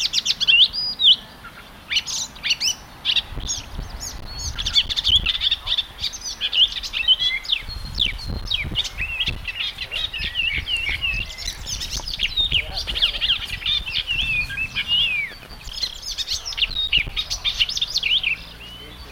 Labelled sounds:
Icterine Warbler (Hippolais icterina)
- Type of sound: song